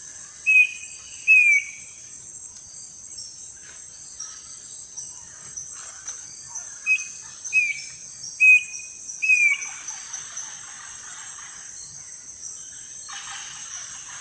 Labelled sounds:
Chestnut-backed Antbird (Poliocrania exsul)
- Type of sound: song